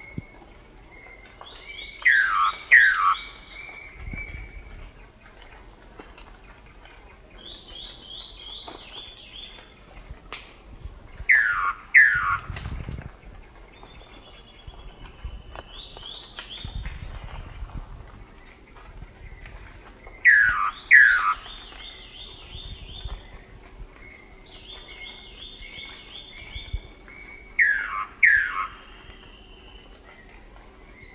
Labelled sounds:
Coraya Wren (Pheugopedius coraya)
- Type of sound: sub-song and call notes